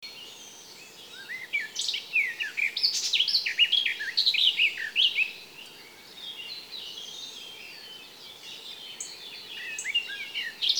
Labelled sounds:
Garden Warbler (Sylvia borin)
- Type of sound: song
- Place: Piney, Aube, Champagne-Ardenne, France
- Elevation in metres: 160
- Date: 1991-07-07 16:00